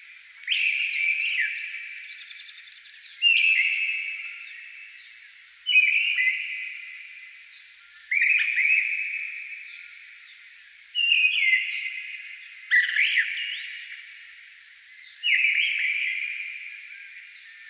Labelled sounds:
Mistle Thrush (Turdus viscivorus)